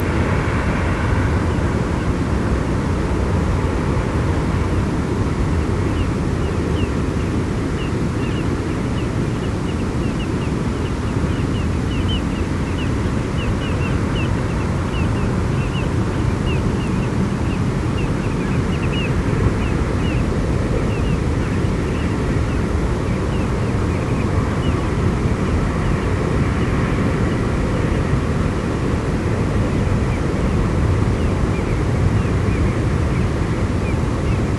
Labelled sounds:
Ruddy Turnstone (Arenaria interpres)
- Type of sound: nocturnal flight call
- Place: Tory Island, County Donegal, County Donegal, Ireland
- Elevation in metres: 10
- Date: 2021-08-08 03:00